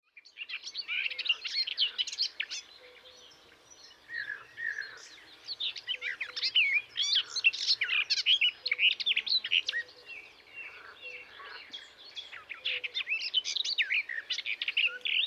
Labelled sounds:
Garden Warbler (Sylvia borin)
- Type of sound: song
- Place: Biebrza National Park, Poland
- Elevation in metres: 110
- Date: 2016-05-11 09:36